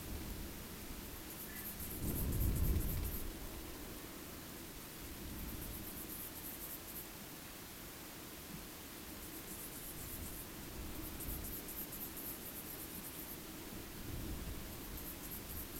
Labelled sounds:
Black-crowned Night Heron (Nycticorax nycticorax)
- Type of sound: nocturnal flight call